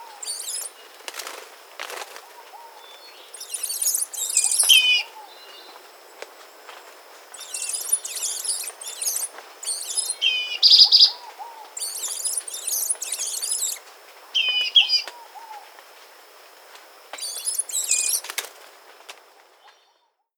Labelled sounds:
Orange-bellied Euphonia (Euphonia xanthogaster)
- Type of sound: call, song
- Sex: male
- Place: Mashpi Road, Pichincha, Ecuador
- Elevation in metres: 1400
- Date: 2017-09-25 14:30
- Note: same inds. as XC390529. two males, calling/singing, the high pitched scratchy notes are from an immature male, the other classic calls from an adult male